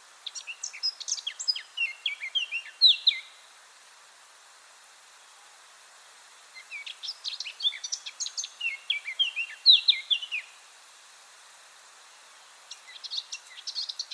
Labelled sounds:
Eurasian Blackcap (Sylvia atricapilla)
- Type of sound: song